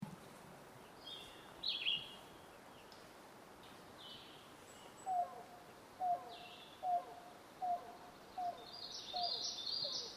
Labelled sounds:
Yellow-billed Cuckoo (Coccyzus americanus)
- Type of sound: song
- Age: adult
- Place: Kiantone (near Jamestown), Chautauqua County, New York, United States
- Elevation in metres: 380
- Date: 2021-06-11 10:00
- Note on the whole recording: Light Noise Reduction Used. Background Species: Blue-headed Vireo, Swamp Sparrow, Common Yellowthroat